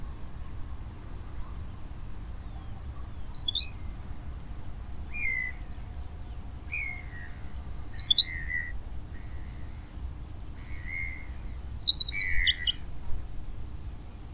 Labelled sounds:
Eurasian Skylark (Alauda arvensis)
- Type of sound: call
- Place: Přerov, Přerov, Olomoucký kraj, Czech Republic
- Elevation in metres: 280
- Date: 2019-07-05 08:30